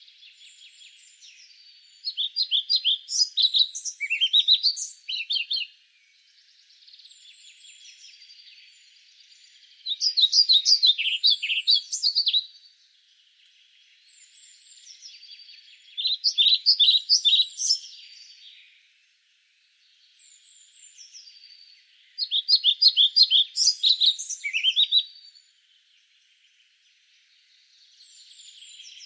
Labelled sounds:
European Pied Flycatcher (Ficedula hypoleuca)
- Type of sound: song